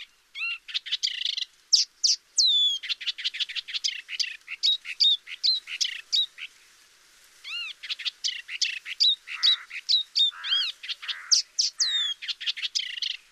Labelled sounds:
Paddyfield Warbler (Acrocephalus agricola)
- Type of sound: song